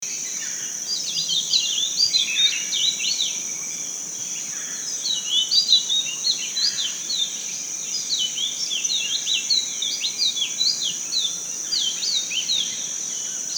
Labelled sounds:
Ashy-bellied White-eye (Zosterops citrinella)
- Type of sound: song
- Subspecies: albiventris
- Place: Tanimbar Islands: Site 2 Yamdena, Maluku, Indonesia
- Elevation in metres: 60
- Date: 2012-08-19 17:10